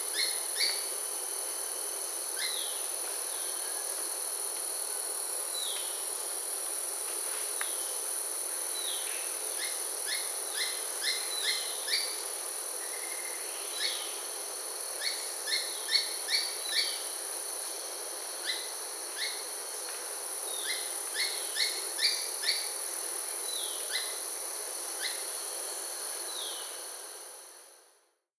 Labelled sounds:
Buff-throated Tody-Tyrant (Hemitriccus rufigularis)
- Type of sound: call